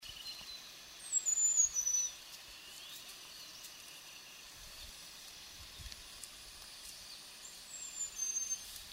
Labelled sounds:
Small Niltava (Niltava macgrigoriae)
- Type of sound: song
- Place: En route Bomdila, India
- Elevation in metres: 1700
- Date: 2017-04-25 12:00